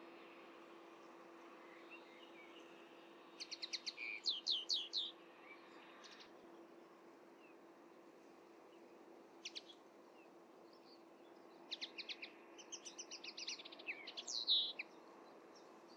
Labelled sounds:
Common Linnet (Linaria cannabina)
- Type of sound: song